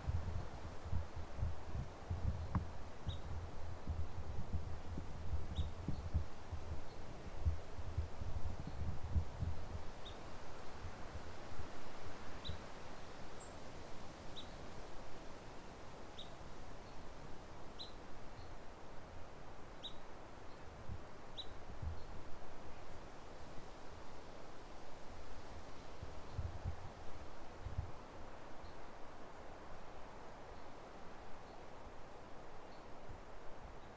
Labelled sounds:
Hammond's Flycatcher (Empidonax hammondii)
- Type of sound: call